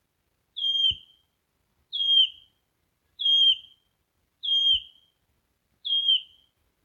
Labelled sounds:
Wood Warbler (Phylloscopus sibilatrix)
- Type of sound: alarm call
- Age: adult
- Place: Rödental, Oberfranken, Bayern, Germany
- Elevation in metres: 360
- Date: 2021-07-23 16:30